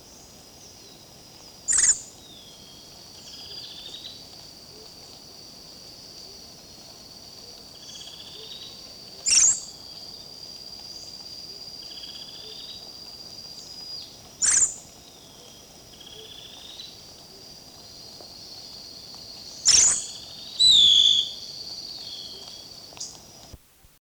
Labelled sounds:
Plumbeous-backed Thrush (Turdus reevei)
- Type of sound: call